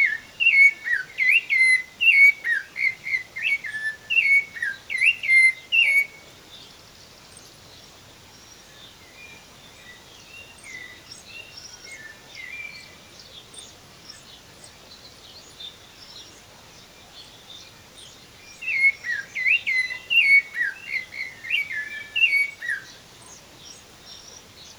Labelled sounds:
Rufous-bellied Thrush (Turdus rufiventris)
- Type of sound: song